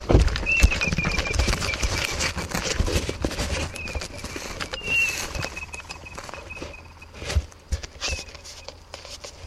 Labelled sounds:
Lesser Nothura (Nothura minor)
- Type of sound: flight call
- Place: Cristalina, Goiás, Brazil
- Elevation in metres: 1200
- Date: 2013-08-24 17:30
- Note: Ave vista ao longe e em seguida agacha entre o capim ralo dos campos limpos. Ao ser procurada com playback ligado ela se assusta e voa